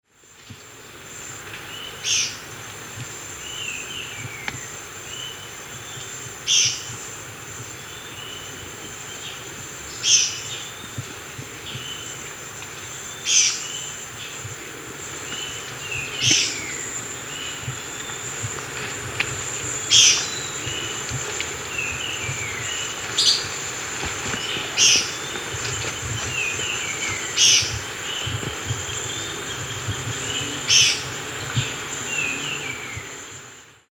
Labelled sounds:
Esmeraldas Antbird (Sipia nigricauda)
- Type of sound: call
- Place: Esmeraldas: 2.7 km SSE Alto Tambo, Ecuador
- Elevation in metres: 870
- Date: 1997-04-18 10:45